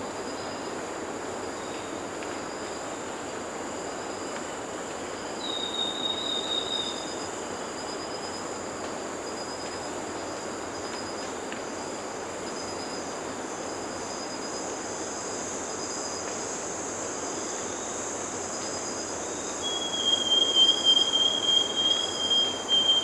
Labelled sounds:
Wing-banded Wren (Microcerculus bambla)
- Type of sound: song